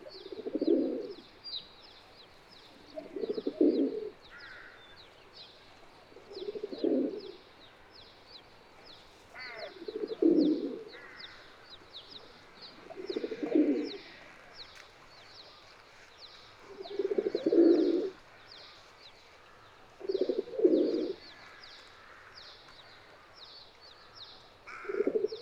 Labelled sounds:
Rock Dove (Columba livia)
- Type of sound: song